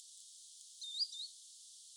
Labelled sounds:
Green Sandpiper (Tringa ochropus)
- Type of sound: nocturnal flight call
- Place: Garraf (near Vilanova i la Geltrú), Barcelona, Catalunya, Spain
- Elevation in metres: 20
- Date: 2020-03-28 02:30